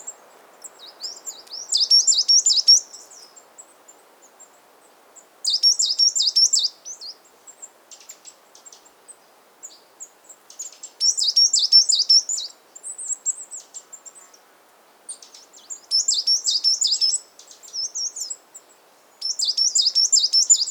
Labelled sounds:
Coal Tit (Periparus ater)